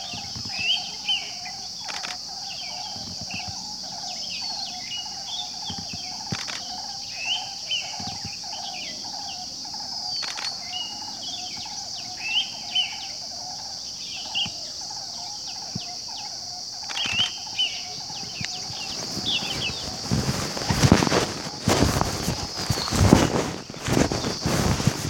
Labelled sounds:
Indian Pitta (Pitta brachyura)
- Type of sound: call